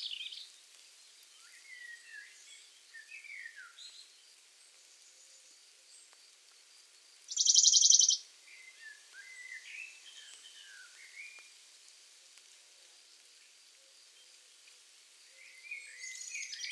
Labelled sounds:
Western Bonelli's Warbler (Phylloscopus bonelli)
- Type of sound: song